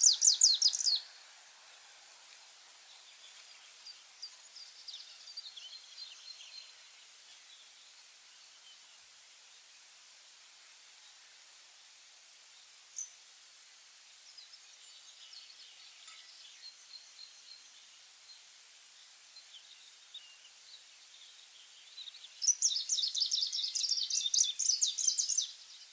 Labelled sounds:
Greenish Warbler (Phylloscopus trochiloides)
- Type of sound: song